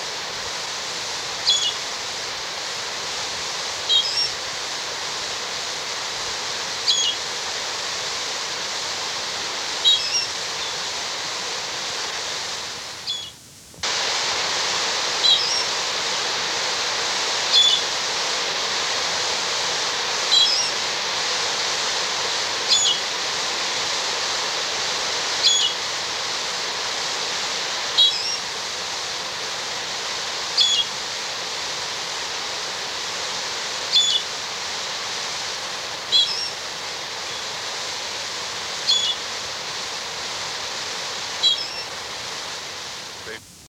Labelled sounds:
Andean Slaty Thrush (Turdus nigriceps)
- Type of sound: song